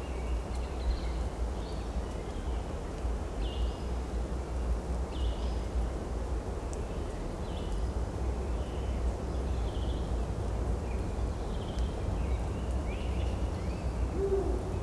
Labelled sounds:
Ural Owl (Strix uralensis)